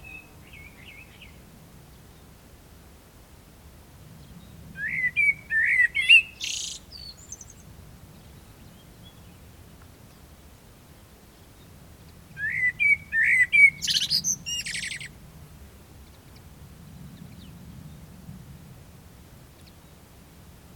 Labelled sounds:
Common Blackbird (Turdus merula)
- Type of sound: song